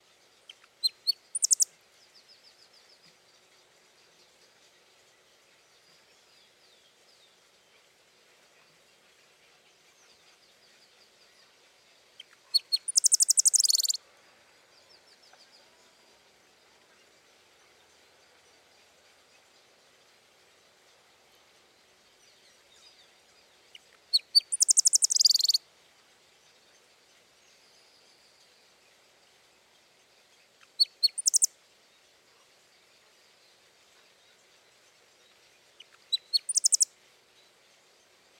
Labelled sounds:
Shiny Cowbird (Molothrus bonariensis)
- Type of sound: song
- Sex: male
- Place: Castries, St Lucia
- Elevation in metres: 20
- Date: 2005-07-06 06:30